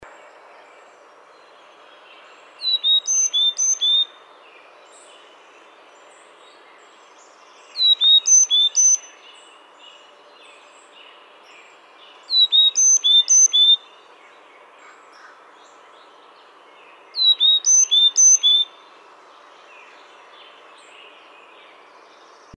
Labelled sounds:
Carolina Chickadee (Poecile carolinensis)
- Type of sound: song
- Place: Oxford, Lafayette County, Mississippi, United States
- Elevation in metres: 160
- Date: 2016-04-01 07:00
- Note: Natural sound. Habitat 29-acre estate centrally located in Oxford, MS consisting of antebellum home surrounded by lawns and adjacent forest. Privet hedges and small thickets divide the grounds into distinct lawn units. Bordered on all sides by mature oak-hickory forest. Forest edge consists of oak spp, hickory spp, red cedar, mulberry, with understory along the edge dominated by privet (Ligustrum sp.). Grounds around the house include isolated trees and manicured hedges. A path from the end of the parking area leads northward ~1 km through the forest to the northern edge of the property abutting the University of Mississippi campus Editing Edited in Adobe Audition. Butterworth high-pass filter, order 3, cutoff frequency 1kHz Equipment Fostex FR-2 digital recorder with Sennheiser microphone and Telinga pro 22" parabolic reflector